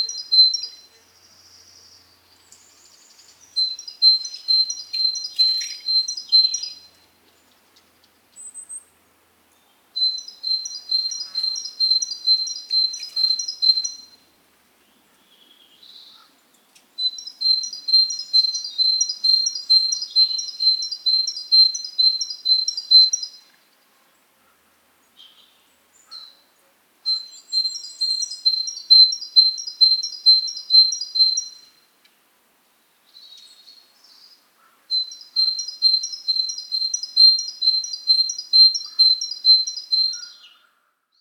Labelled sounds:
Great Tit (Parus major)
- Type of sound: song